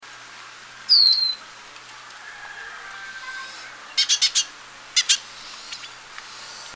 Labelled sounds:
Lesser Goldfinch (Spinus psaltria)
- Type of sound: call
- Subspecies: psaltria
- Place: Camino La Petaca, Concordia, Sinaloa, Mexico
- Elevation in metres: 1600
- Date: 2015-04-15 15:40